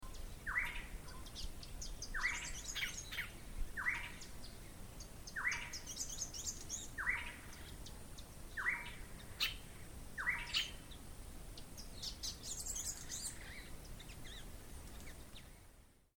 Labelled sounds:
Yellow-crowned Gonolek (Laniarius barbarus)
- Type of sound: song
- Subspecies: barbarus
- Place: Gonse Forest, Burkina Faso
- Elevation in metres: 280
- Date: 2010-05-22 16:00